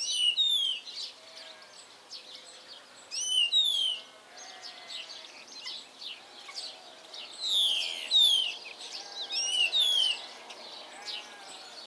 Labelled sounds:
Spotless Starling (Sturnus unicolor)
- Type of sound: song